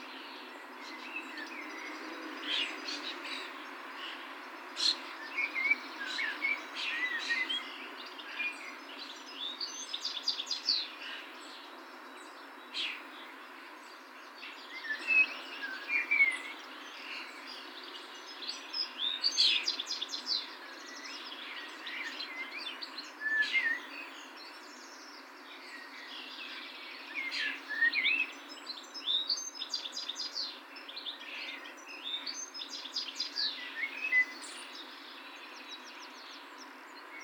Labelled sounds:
European Goldfinch (Carduelis carduelis)